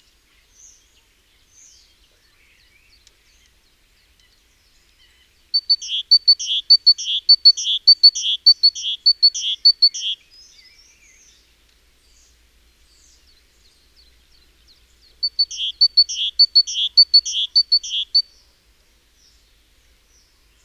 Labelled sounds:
Great Tit (Parus major)
- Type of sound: song